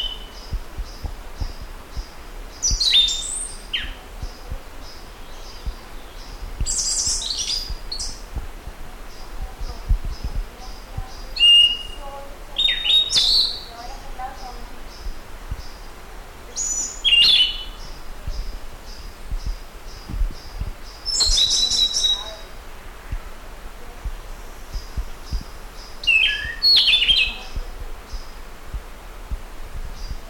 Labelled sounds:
Pale-eyed Thrush (Turdus leucops)